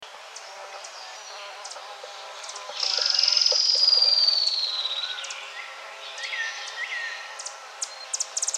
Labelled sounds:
White-striped Woodcreeper (Lepidocolaptes leucogaster)
- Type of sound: song
- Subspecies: leucogaster
- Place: NE slope Volcan de Fuego, Jalisco, Mexico
- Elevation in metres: 2000
- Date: 2015-04-06 07:42